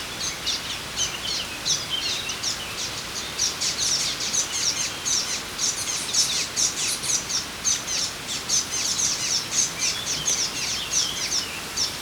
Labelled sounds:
Common Waxbill (Estrilda astrild)